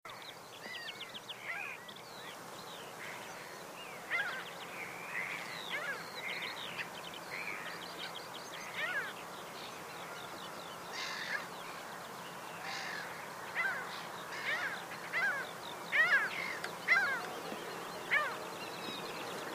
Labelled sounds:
Mediterranean Gull (Ichthyaetus melanocephalus)
- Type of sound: Call
- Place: Eempolder, Netherlands
- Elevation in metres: 0
- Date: 2004-04-17 12:00
- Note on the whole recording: Calls of pair in flight